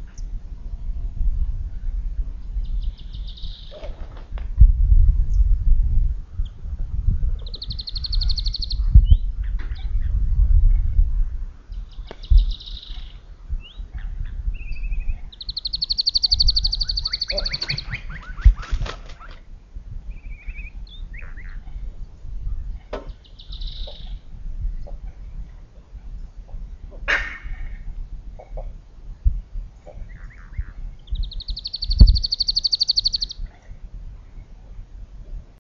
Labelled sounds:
Long-tailed Cinclodes (Cinclodes pabsti)
- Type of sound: song